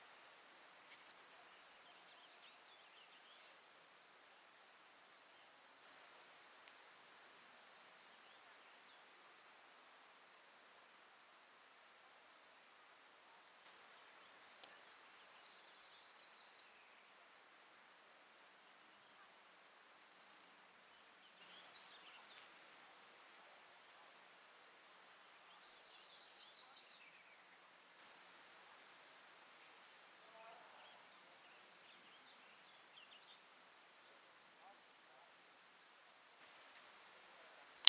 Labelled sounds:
Cordilleran Flycatcher (Empidonax occidentalis)
- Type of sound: call
- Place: Telluride, San Miguel County, Colorado, United States
- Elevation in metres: 2700
- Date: 2018-06-08 20:13
- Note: One of two Cordilleran Flycatchers on the east side of the Mountainside Inn (Car Henge) parking area